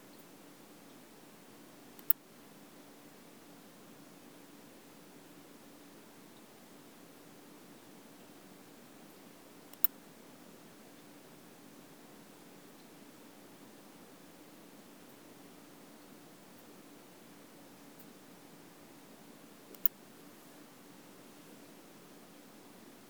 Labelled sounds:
Elimaea subcarinata
- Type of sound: calling song